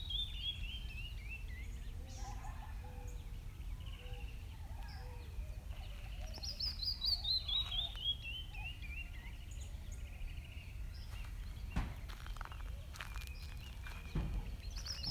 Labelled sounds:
Canyon Wren (Catherpes mexicanus)
- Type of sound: song